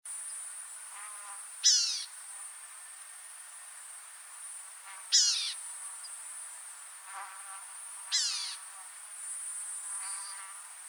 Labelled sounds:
Blue-grey Gnatcatcher (Polioptila caerulea)
- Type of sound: call, song
- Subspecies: obscura
- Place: Los Manzanos, Sierra San Pedro Martir, Baja California, Mexico
- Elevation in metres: 1300
- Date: 2001-06-14 15:10